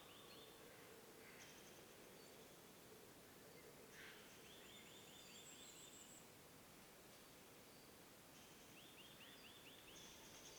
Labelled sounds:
Great Spotted Woodpecker (Dendrocopos major)
- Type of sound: drumming